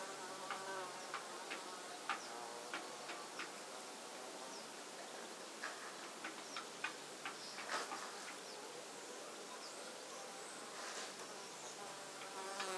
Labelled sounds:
Western Yellow Wagtail (Motacilla flava)
- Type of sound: call, flight call
- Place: Knott End-on-Sea, Fylde, Lancashire, England, United Kingdom
- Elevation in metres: 0
- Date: 2018-07-10 06:15